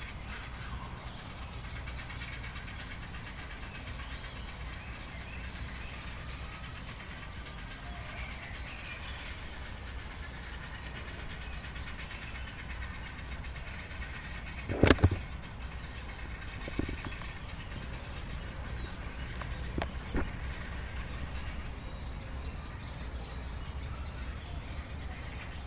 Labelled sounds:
Grey Heron (Ardea cinerea)